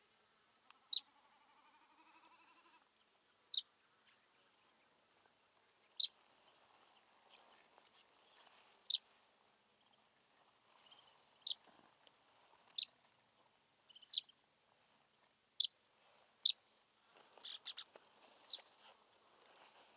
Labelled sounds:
Snow Bunting (Plectrophenax nivalis)
- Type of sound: alarm call, begging call, call, flight call
- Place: Flatey Island, Iceland
- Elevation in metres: 0
- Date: 2018-07-17 10:00